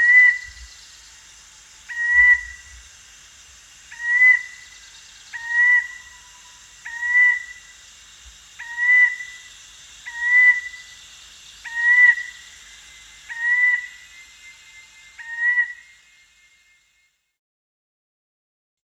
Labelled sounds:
Dark-throated Oriole (Oriolus xanthonotus)
- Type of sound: call